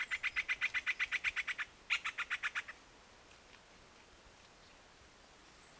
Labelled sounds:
Hispaniolan Woodpecker (Melanerpes striatus)
- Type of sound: call
- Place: Sierra de Bahoruco, near Puerto Escondido, Dominican Republic
- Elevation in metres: 450
- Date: 2014-12-03 09:50